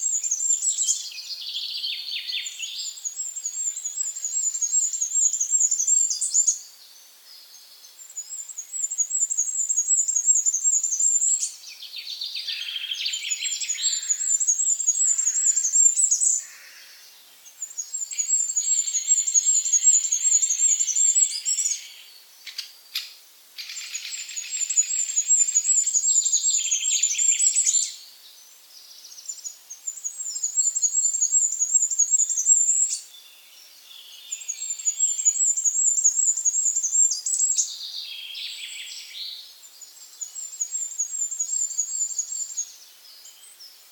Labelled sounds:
Goldcrest (Regulus regulus)
- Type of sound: song